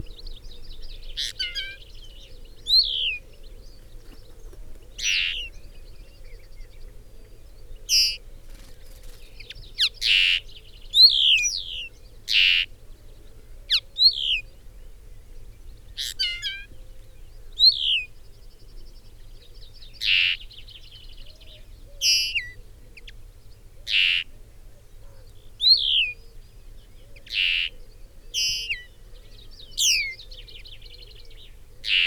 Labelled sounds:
Common Linnet (Linaria cannabina)
- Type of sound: song
- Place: Ryedale District (near Helperthorpe), North Yorkshire, England, United Kingdom
- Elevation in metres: 80
- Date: 2012-06-23 05:40